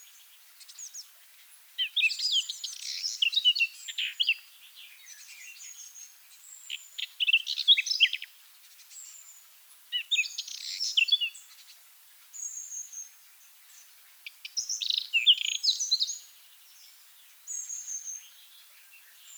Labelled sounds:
Whinchat (Saxicola rubetra)
- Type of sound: song